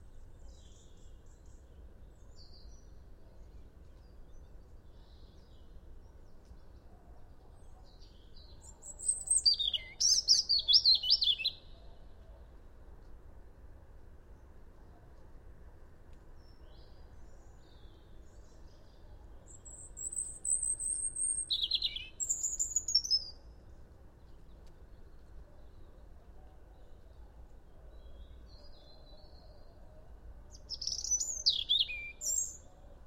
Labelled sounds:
European Robin (Erithacus rubecula)
- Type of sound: song